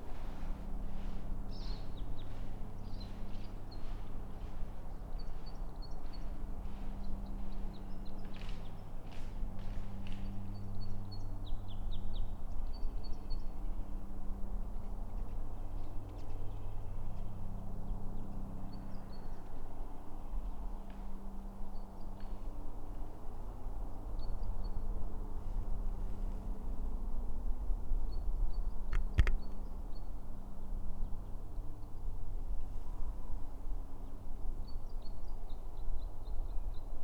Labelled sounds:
Red Crossbill (Loxia curvirostra)
- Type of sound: song